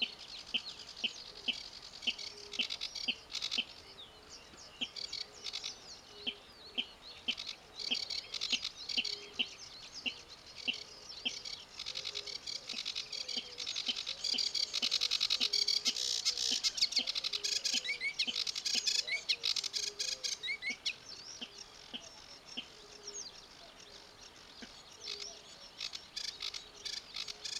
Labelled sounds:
Water Rail (Rallus aquaticus)
- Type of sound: song